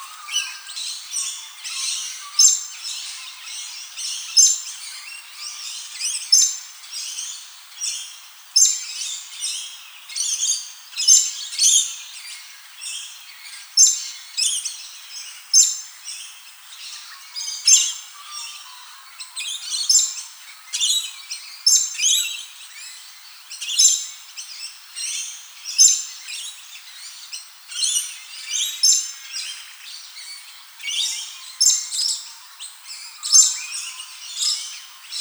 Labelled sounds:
Buff-banded Rail (Hypotaenidia philippensis)
- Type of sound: call
- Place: Binnak Park (near Watsonia North), City of Banyule, Victoria, Australia
- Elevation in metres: 80
- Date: 2023-09-10 07:30
- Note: Single bird calling from a reed bed. Only the head and neck were visible. The bird retracted its neck and then called as it rapidly extended it again. It called more or less regularly as in the recording for at least five minutes. It was calling when I arrived and left the small wetland